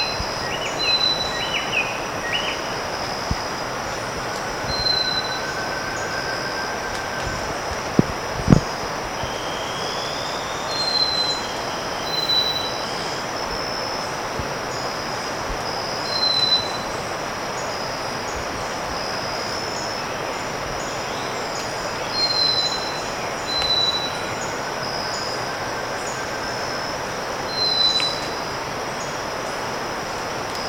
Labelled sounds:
Southern Nightingale-Wren (Microcerculus marginatus)
- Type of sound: song